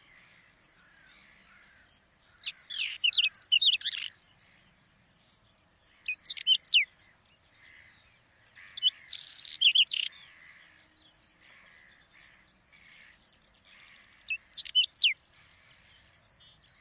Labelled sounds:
Whinchat (Saxicola rubetra)